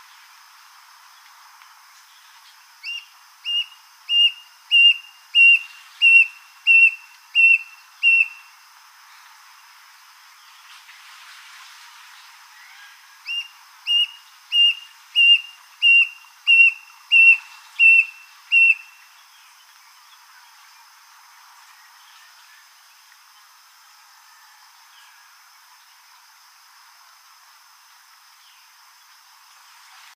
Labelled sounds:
Brush Cuckoo (Cacomantis variolosus)
- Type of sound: song